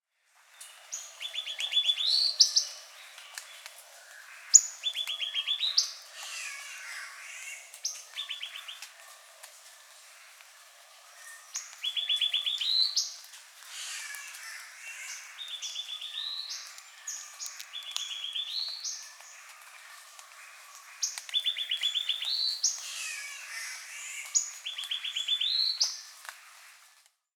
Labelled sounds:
Yellow-breasted Boatbill (Machaerirhynchus flaviventer)
- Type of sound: song
- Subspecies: secundus
- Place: Mt Lewis, Atherton Tableland, Qld, Australia
- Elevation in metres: 1000
- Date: 2020-01-14 07:30